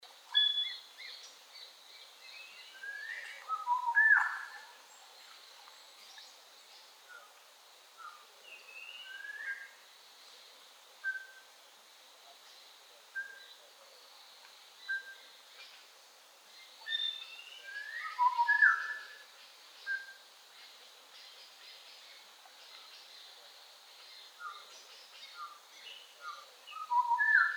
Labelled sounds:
Western Oriole (Oriolus brachyrynchus)
- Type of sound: call, song
- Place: Kanyanchu, Kibale Forest, Uganda
- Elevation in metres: 1400
- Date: 2015-03-05 09:19